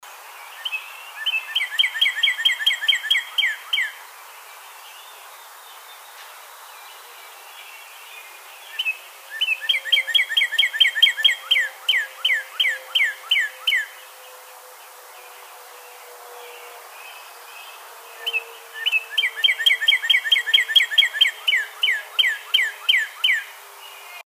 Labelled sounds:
Northern Cardinal (Cardinalis cardinalis)
- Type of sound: song
- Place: Elsen's Hill, DuPage County, Illinois, United States
- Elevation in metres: 240
- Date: 2016-04-24 17:50